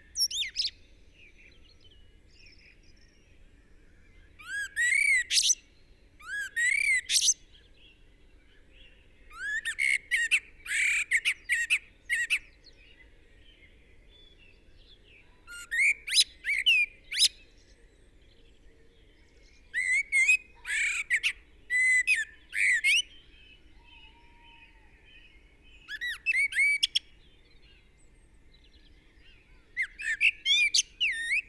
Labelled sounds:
Common Blackbird (Turdus merula)
- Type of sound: song